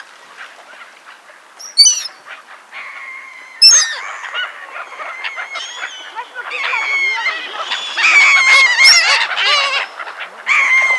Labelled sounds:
Ring-billed Gull (Larus delawarensis)
- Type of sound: alarm call, call, flight call
- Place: Aytré, Charente-Maritime, Nouvelle-Aquitaine, France
- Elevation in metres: 0
- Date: 2017-12-16 17:00